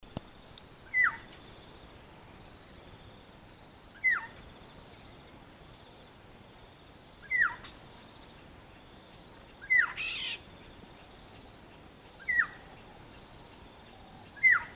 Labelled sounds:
Black-headed Oriole (Oriolus larvatus)
- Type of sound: call, song
- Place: Brindavan River Camp, Zambezi River, Zambia
- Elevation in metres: 360
- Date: 2012-06-29 08:00
- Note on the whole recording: Same individual bird as in recording XC120250